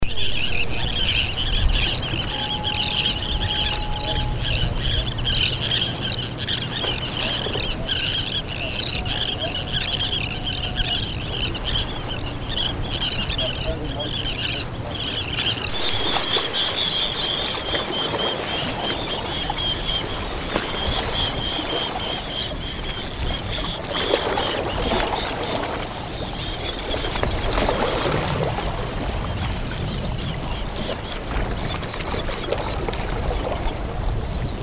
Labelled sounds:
Cabot's Tern (Thalasseus acuflavidus)
- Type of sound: call
- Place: Fort Gaines, Dauphin Island, Alabama, United States
- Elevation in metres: 0
- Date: 2010-10-16
- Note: About 50 birds flushing from a Peregrine Falcon, several Forster's at the end